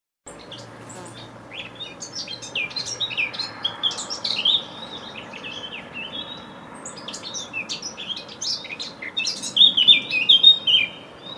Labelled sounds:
Eurasian Blackcap (Sylvia atricapilla)
- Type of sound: song
- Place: Valjevo, Serbia
- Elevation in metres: 190
- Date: 2019-04-28 15:38
- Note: Habitat: suburban, thick bushes. Recording normalized. Thanks to Filip Kowalski for ID